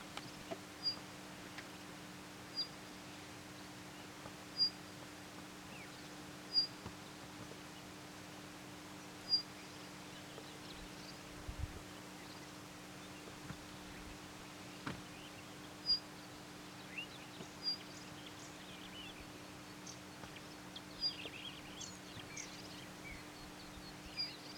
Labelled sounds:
Fan-tailed Grassbird (Catriscus brevirostris)
- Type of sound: song
- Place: Golden Gate Highlands National Park, Free State, South Africa
- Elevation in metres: 2000
- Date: 2017-12-26 06:00
- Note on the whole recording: A bird calling from the top of a small bush in tall, rank grassland on the floodplain of a river. At 01:00 the faint hooting of a Striped Flufftail begins